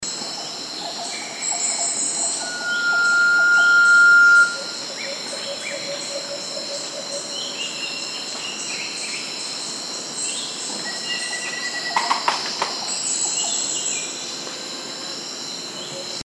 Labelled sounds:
Blue-banded Pitta (Erythropitta arquata)
- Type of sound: song
- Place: Kubah National Park, waterfall trail, Sarawak, Malaysia
- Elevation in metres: 340
- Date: 2014-02-19 09:15
- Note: The sounds that start at just before 0:12 are like the mechanical noises described in Pegan, T.M, Hruska, J. & Hite, J.M. in prep. A newly described call and mechanical noise produced by the Black-and-Crimson Pitta (Pitta ussheri). These were made during flight from one perch to another